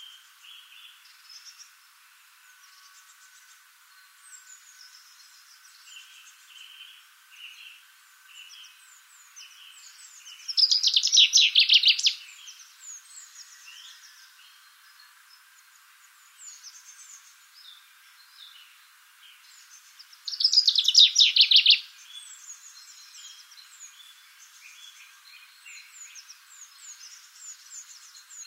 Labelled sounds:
Common Chaffinch (Fringilla coelebs)
- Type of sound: song